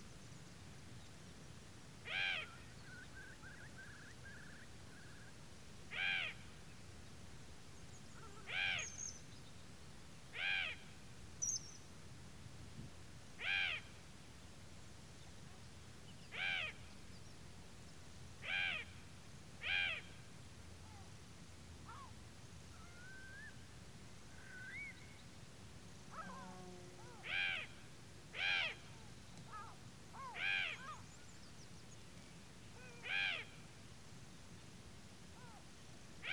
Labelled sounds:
Northern Raven (Corvus corax)
- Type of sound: call